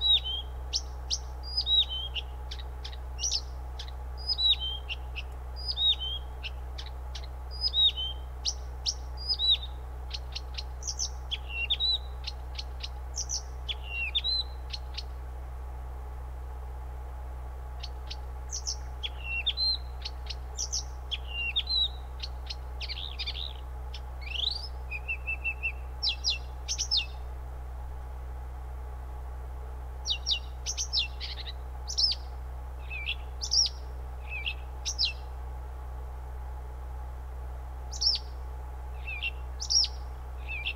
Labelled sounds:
Blyth's Reed Warbler (Acrocephalus dumetorum)